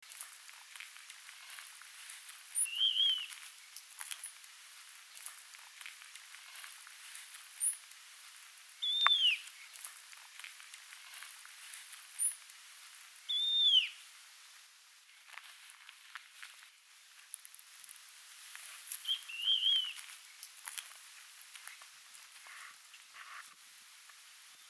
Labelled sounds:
Stripe-backed Antbird (Myrmorchilus strigilatus)
- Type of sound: call
- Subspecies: suspicax
- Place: Metán, Salta, Argentina
- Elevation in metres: 460
- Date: 2017-09-18 10:30
- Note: Recorded about 100 m from highway in late morning in dry habitat. Antbird moving through nearby bushes, about 2 meters above ground, and 5 meters away